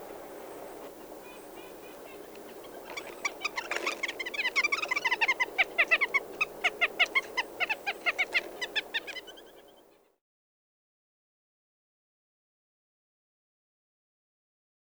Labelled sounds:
Red-breasted Nuthatch (Sitta canadensis)